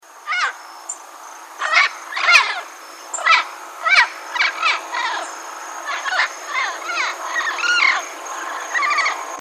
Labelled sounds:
Turquoise-fronted Amazon (Amazona aestiva)
- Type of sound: flight call
- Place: Margens da TO-134, Darcinópolis, State of Tocantins, Brazil
- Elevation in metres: 340
- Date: 2009-05-13 09:00